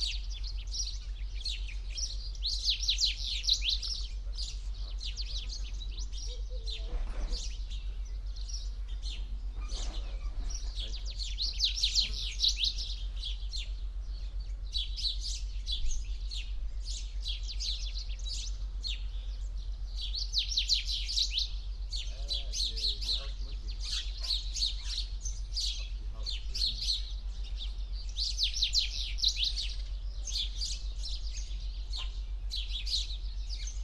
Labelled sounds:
House Bunting (Emberiza sahari)
- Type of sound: song